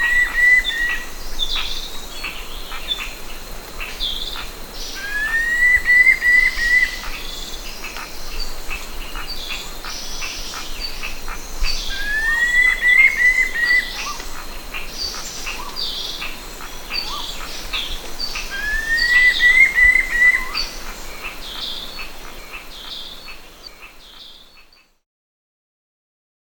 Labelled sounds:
Red-tailed Laughingthrush (Trochalopteron milnei)
- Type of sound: song